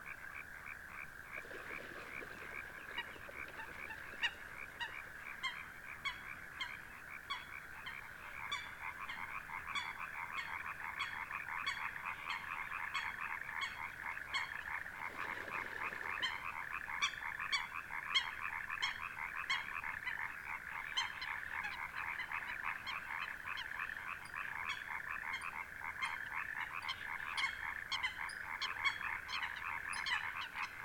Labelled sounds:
Eurasian Coot (Fulica atra)
- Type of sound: call
- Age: adult
- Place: Saint-Quentin-en-Tourmont, Somme, Hauts-de-France, France
- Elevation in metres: 10
- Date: 2021-04-18 21:57